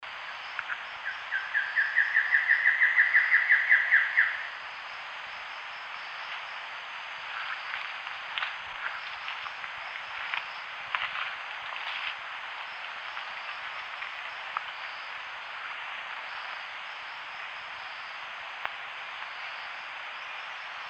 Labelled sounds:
Buff-throated Woodcreeper (Xiphorhynchus guttatus)
- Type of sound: song
- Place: Sajta, Cochabamba, Bolivia
- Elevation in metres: 240
- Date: 1991-12-02 08:10